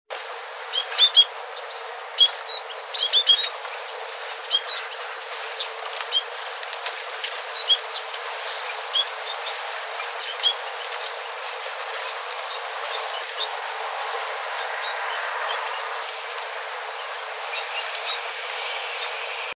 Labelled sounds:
Grey-crowned Mannikin (Lonchura nevermanni)
- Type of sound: call
- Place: Wayau, Indonesia
- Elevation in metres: 2
- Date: 2019-08-29 14:57